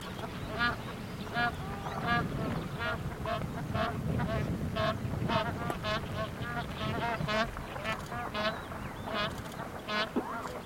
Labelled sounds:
Bar-headed Goose (Anser indicus)
- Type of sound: call
- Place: Dashinchilen, Bulgan, Mongolia
- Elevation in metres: 950
- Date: 2017-05-29 18:00